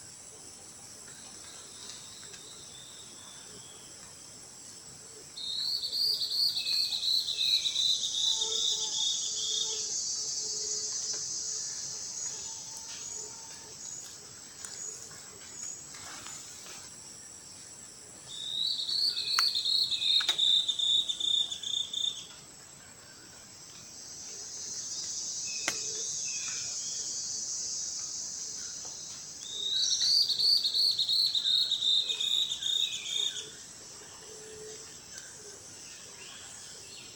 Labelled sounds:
Spotted Antbird (Hylophylax naevioides)
- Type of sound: song